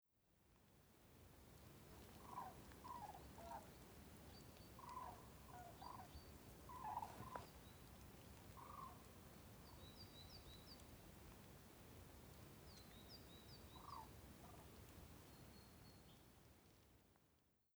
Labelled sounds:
Common Crane (Grus grus)
- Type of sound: call, migration call
- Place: Naturpark Stromberg-Heuchelberg, Baden-Württemberg, Germany
- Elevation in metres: 460
- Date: 2016-03-07